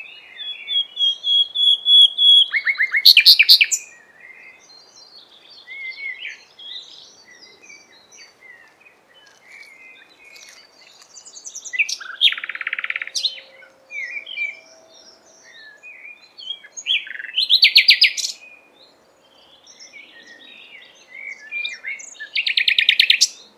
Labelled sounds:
Common Nightingale (Luscinia megarhynchos)
- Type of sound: song